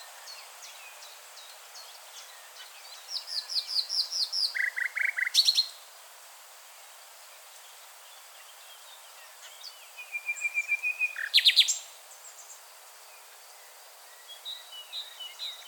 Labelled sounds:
Common Nightingale (Luscinia megarhynchos)
- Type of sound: song